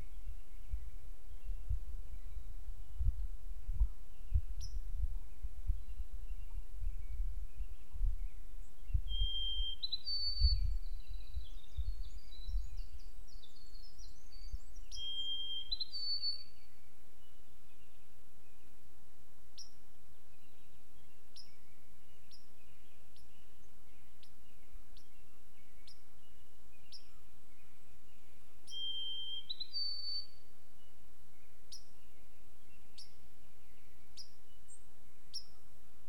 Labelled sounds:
White-throated Sparrow (Zonotrichia albicollis)
- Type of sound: song